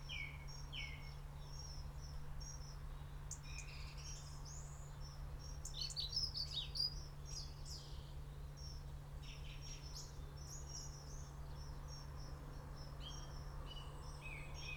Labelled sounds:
Dunnock (Prunella modularis)